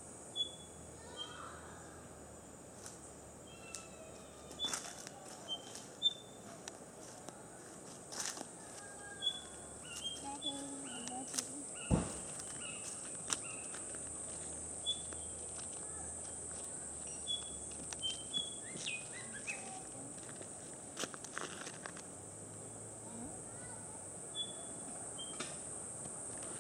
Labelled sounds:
Grey Whistler (Pachycephala simplex)
- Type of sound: song